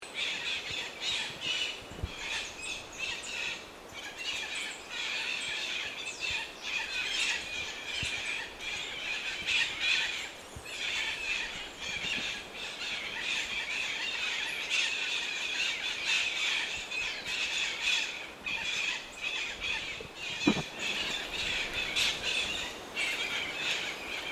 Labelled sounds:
Golden-plumed Parakeet (Leptosittaca branickii)
- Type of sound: song
- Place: Pereira, Risaralda, el cedral, Cuenca del Rio Otun, Colombia
- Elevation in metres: 2100
- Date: 2018-07-12 13:30
- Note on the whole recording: a group of approximately 15 individuals, feeding on a croton sp tree